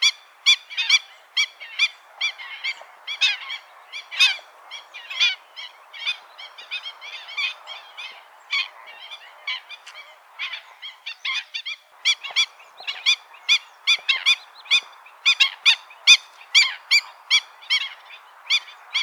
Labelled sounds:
Black-winged Stilt (Himantopus himantopus)